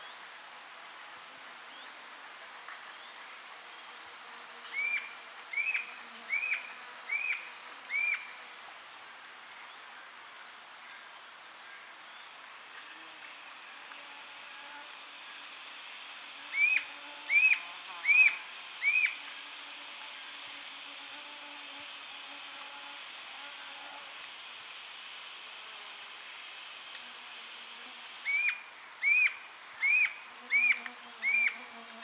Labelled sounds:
Sclater's Antwren (Myrmotherula sclateri)
- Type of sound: song